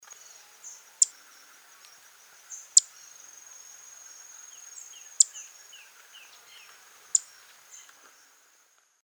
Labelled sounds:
Tropical Parula (Setophaga pitiayumi)
- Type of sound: call
- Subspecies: pitiayumi
- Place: Boa Nova, BA - dry forest, Brazil
- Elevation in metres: 740
- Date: 2002-07-22 16:26